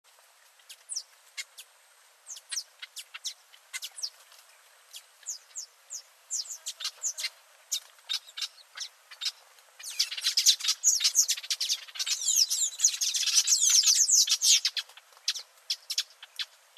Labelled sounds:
Black-headed Weaver (Ploceus melanocephalus)
- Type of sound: call, song
- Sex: female, male
- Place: brazo del este, sevilla, andalucía, Spain
- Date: 2016-08-13
- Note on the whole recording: Parte 1 de 4. Colonia de cría instalada en un pequeño sauce en una zona de marisma arrocera